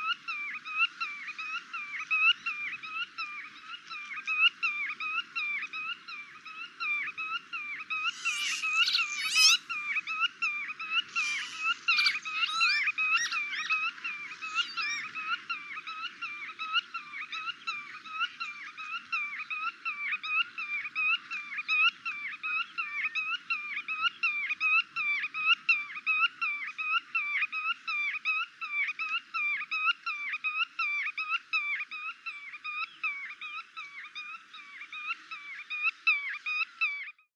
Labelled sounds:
Black-tailed Godwit (Limosa limosa)
- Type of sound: song